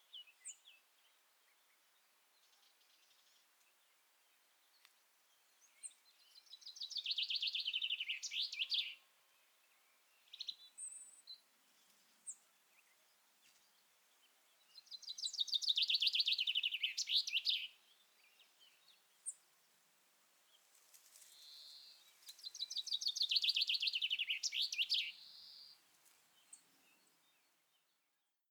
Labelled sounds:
Common Chaffinch (Fringilla coelebs)
- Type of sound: song